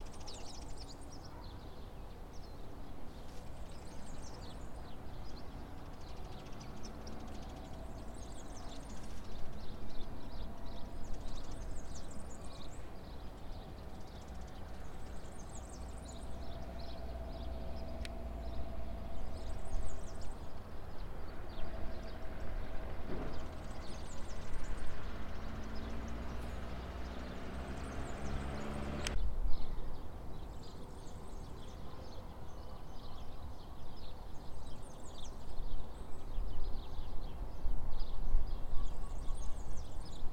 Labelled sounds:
European Serin (Serinus serinus)
- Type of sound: song
- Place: Tarragonès (near Cambrils), Tarragona, Catalunya, Spain
- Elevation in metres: 30
- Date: 2020-05-18 09:00